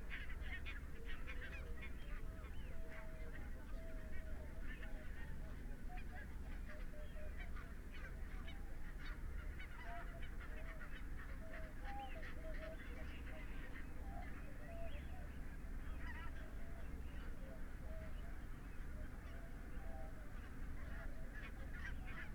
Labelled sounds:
Barnacle Goose (Branta leucopsis)